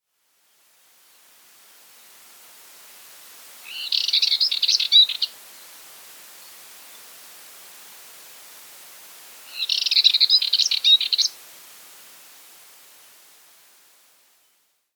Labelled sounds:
Dartford Warbler (Curruca undata)
- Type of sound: song
- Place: Loro Ciuffenna, Provincia di Arezzo, Toscana, Italy
- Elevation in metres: 700
- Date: 2018-04-30 11:00